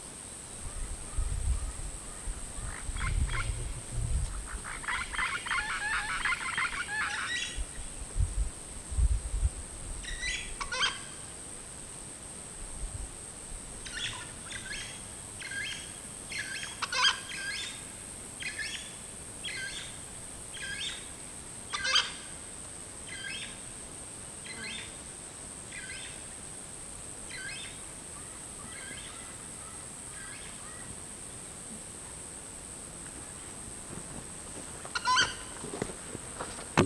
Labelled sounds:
Northern Screamer (Chauna chavaria)
- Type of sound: call